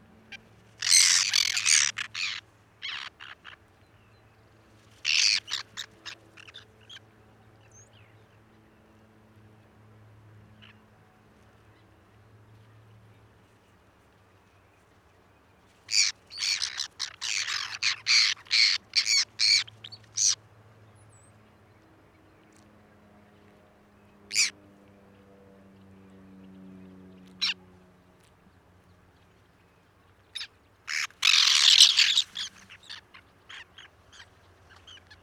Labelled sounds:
Black Tern (Chlidonias niger)
- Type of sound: call